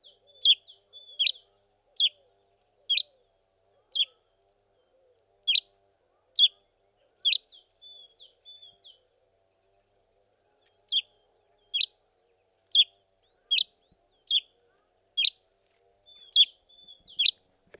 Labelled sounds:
Saxaul Sparrow (Passer ammodendri)
- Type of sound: song